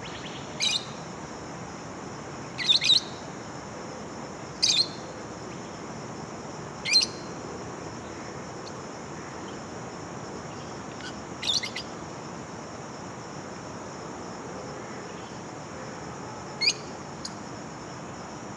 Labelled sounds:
Rosy-faced Lovebird (Agapornis roseicollis)
- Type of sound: call